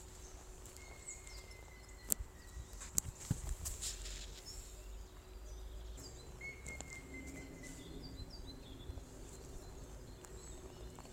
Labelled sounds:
Grey-headed Woodpecker (Picus canus)
- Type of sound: song
- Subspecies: canus
- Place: Gmina Kęty (near Kęty), Oświęcim County, Lesser Poland Voivodeship, Poland
- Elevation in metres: 280
- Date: 2023-03-20 13:00
- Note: habitat: swamp forest. Species much more rare here than P.viridis